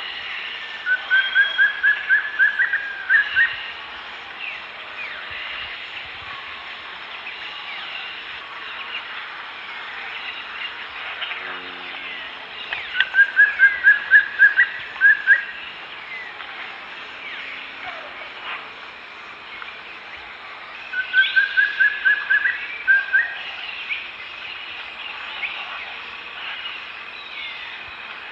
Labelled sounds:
Wing-barred Piprites (Piprites chloris)
- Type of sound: song